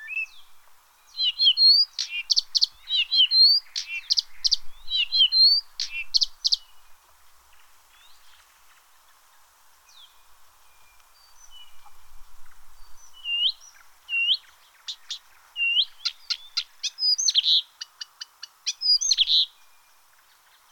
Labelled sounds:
Blyth's Reed Warbler (Acrocephalus dumetorum)